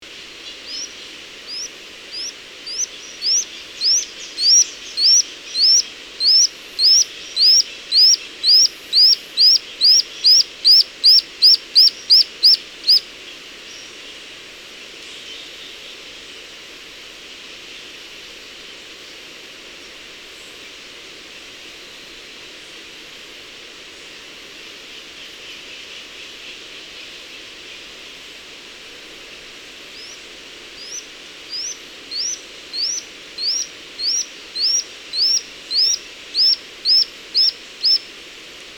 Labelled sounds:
Lanceolated Monklet (Micromonacha lanceolata)
- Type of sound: song
- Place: Villa Rica area, Pasco, Peru
- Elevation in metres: 1450
- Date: 2009-11-22 17:00
- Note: song given from close range, lots of water noise in the background